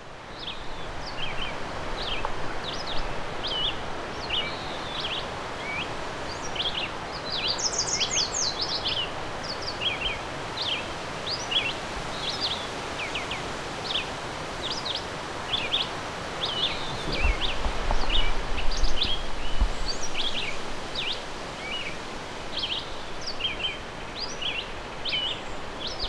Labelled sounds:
Red-eyed Vireo (Vireo olivaceus)
- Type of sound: song